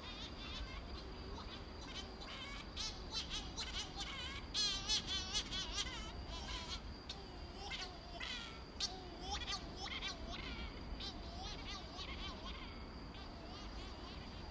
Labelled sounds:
Cory's Shearwater (Calonectris borealis)
- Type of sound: song